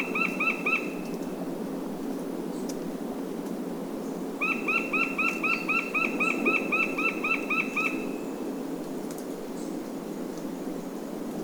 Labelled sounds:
Helmeted Woodpecker (Celeus galeatus)
- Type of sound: song